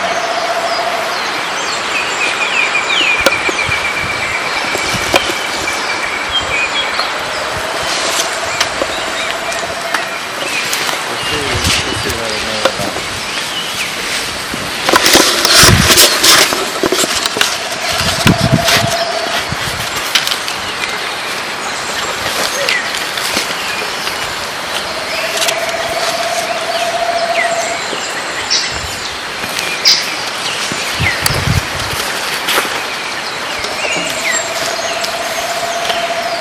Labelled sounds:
Undulated Antpitta (Grallaria squamigera)
- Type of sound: song